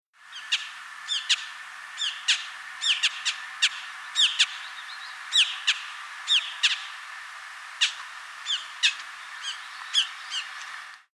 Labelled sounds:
Colombian Mountain Grackle (Macroagelaius subalaris)
- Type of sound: call
- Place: Onzaga road near Soata, Boyaca, Colombia
- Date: 2010-01-07 09:20